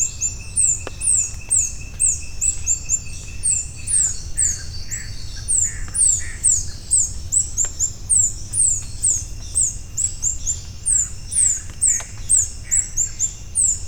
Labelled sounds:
Reddish Hermit (Phaethornis ruber)
- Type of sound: song